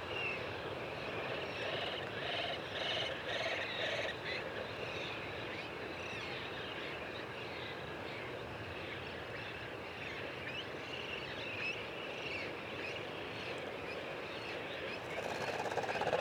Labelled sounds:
Cassin's Auklet (Ptychoramphus aleuticus)
- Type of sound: song